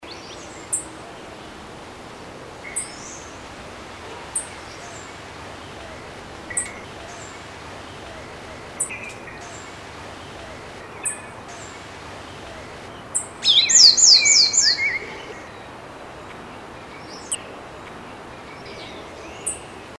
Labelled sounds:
White-eared Ground Sparrow (Melozone leucotis)
- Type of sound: call, song
- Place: Hotel Bougainvillea, San Jose, Costa Rica
- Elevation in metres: 1200
- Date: 2012-06-28
- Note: some background birds cut out